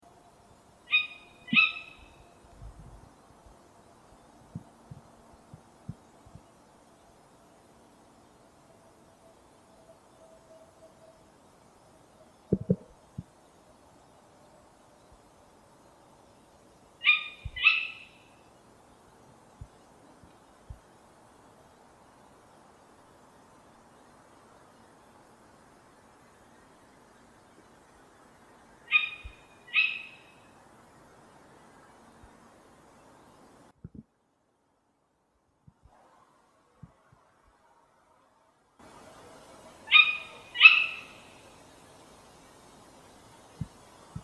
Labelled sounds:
Tawny Owl (Strix aluco)
- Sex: female
- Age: adult
- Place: Stainach-Pürgg (near Stambach), Liezen, Steiermark, Austria
- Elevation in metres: 700
- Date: 2022-02-03 19:30